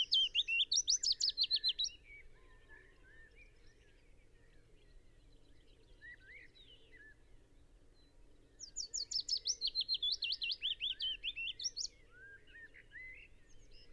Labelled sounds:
Willow Warbler (Phylloscopus trochilus)
- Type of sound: song